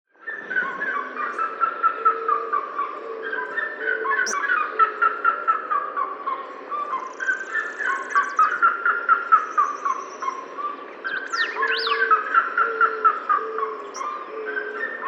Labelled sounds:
Black-legged Seriema (Chunga burmeisteri)
- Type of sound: song
- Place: North-east of Taco Pozo, Chaco, Argentina
- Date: 2013-10-23 08:00